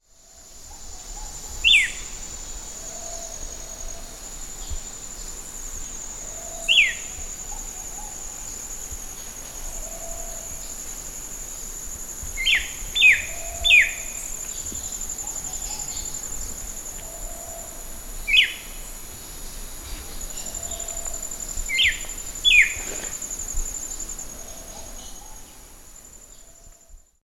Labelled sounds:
Scarlet-rumped Cacique (Cacicus microrhynchus)
- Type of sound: call
- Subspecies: microrhynchus
- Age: adult
- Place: PN Piedras Blancas (near La Gamba), Puntarenas, Costa Rica
- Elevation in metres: 150
- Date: 2023-07-03 11:56
- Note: Soft calls given while preening and foraging